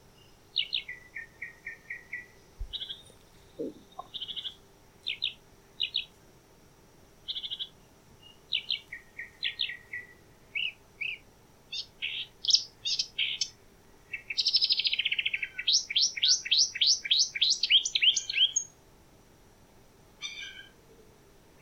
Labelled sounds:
Marsh Warbler (Acrocephalus palustris)
- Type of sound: song